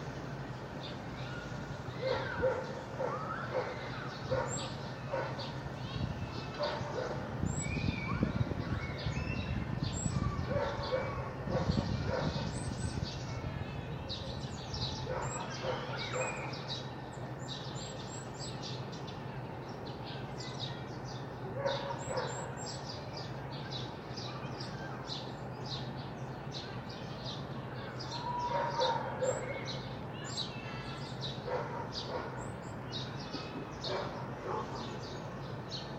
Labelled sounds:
Goldcrest (Regulus regulus)
- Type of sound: call